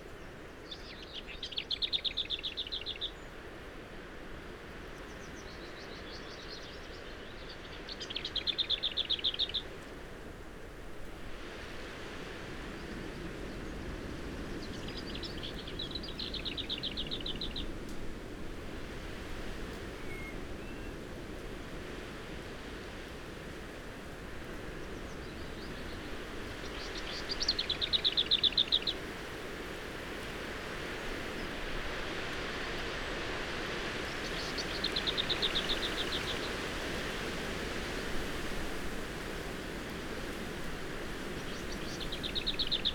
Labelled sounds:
Lesser Whitethroat (Curruca curruca)
- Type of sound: song